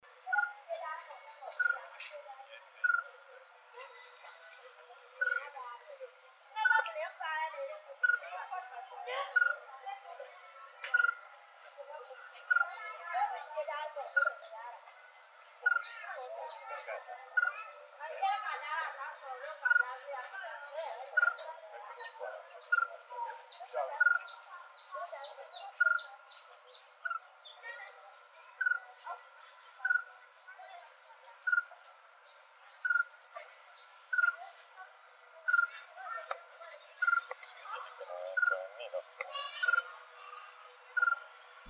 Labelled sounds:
Yellow-fronted Tinkerbird (Pogoniulus chrysoconus)
- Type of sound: call
- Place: Folonzo, Cascades, Burkina Faso
- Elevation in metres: 280
- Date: 2011-03-16 17:17